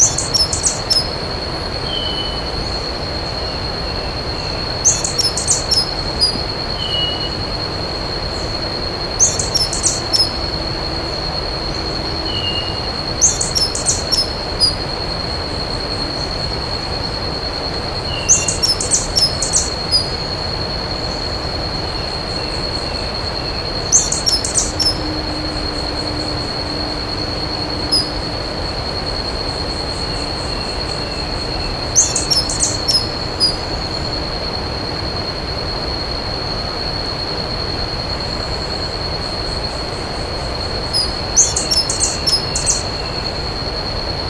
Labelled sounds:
Golden-tailed Sapphire (Chrysuronia oenone)